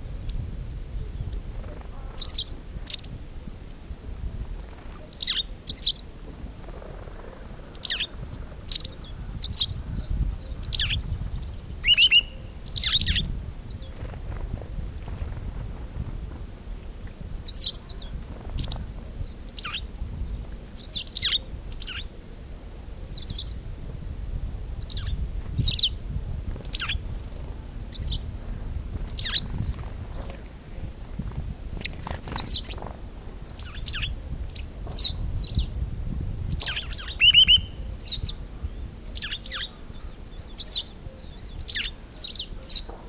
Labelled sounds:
White Wagtail (Motacilla alba)
- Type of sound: call